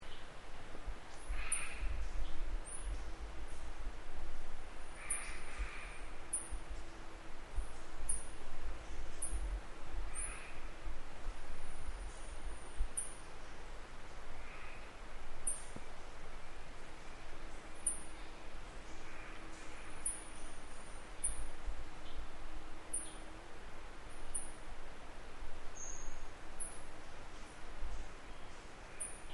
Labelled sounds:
Pectoral Sparrow (Arremon taciturnus)
- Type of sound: call
- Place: Manu Learning Center, Madre de Dios, Peru
- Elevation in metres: 500
- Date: 2011-06-28 10:50
- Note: Very light chip notes from seen bird. Under 'friaje' conditions, cool and cloudy and temps in the mid 60s F (~18 C)